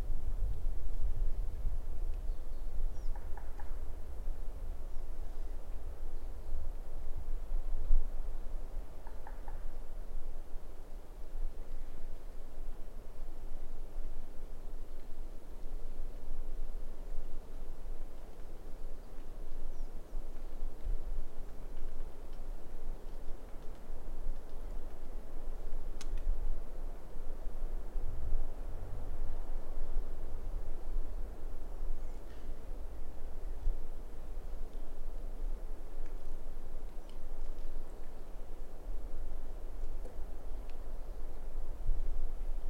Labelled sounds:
Black Woodpecker (Dryocopus martius)